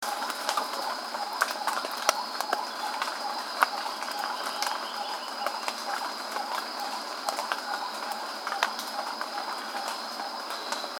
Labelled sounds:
Spot-winged Wood Quail (Odontophorus capueira)
- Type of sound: song
- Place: Sucupira - Santa Cruz Cabrália, Bahia, Brazil
- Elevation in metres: 80
- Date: 2017-09-20 06:30
- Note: FCF2312 - Fonoteca Casa da Floresta